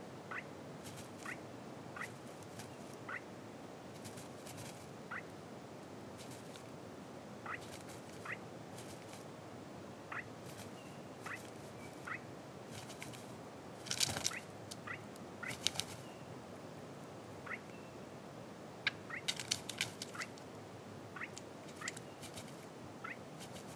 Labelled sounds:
Siberian Jay (Perisoreus infaustus)